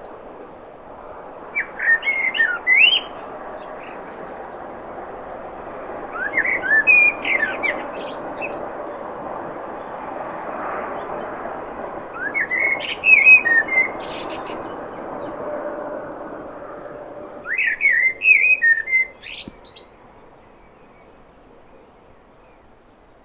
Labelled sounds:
Common Blackbird (Turdus merula)
- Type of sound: song